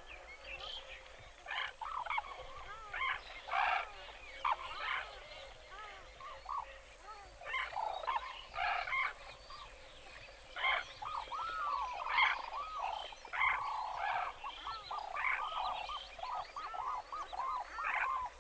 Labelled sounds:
Sarus Crane (Antigone antigone)
- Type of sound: call